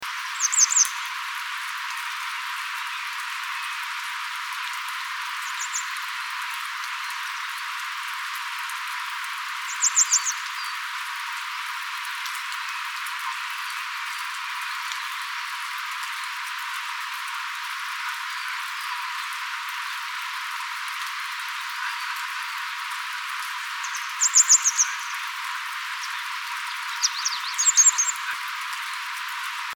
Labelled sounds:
Grey Wagtail (Motacilla cinerea)
- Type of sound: song
- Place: Foping Nature Reserve, Qinling Mountains, Shaanxi, China
- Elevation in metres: 1600
- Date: 2012-05-22 06:00